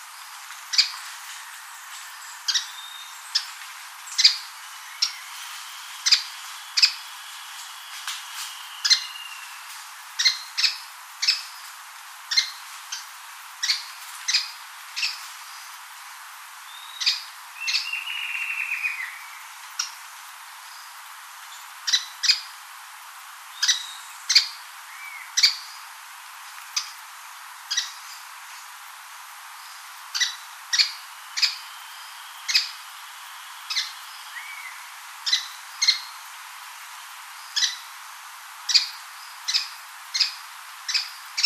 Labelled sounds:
Oustalet's Tyrannulet (Phylloscartes oustaleti)
- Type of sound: call
- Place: Parque do Zizo, Sao Paulo State, Brazil
- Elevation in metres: 700
- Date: 2016-09-08 10:20